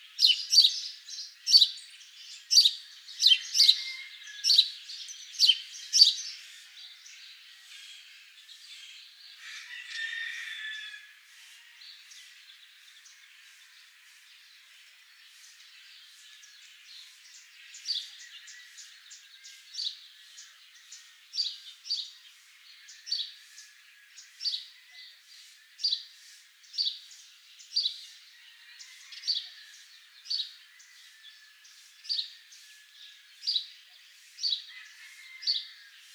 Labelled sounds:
House Sparrow (Passer domesticus)
- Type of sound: call